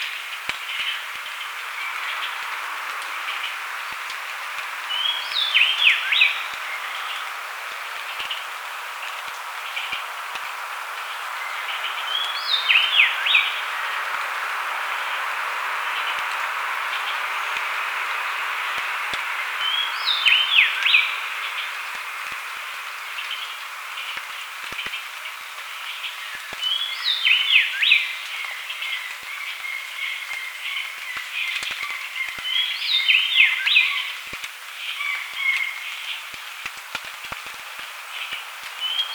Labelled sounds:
Spot-breasted Wren (Pheugopedius maculipectus)
- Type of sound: song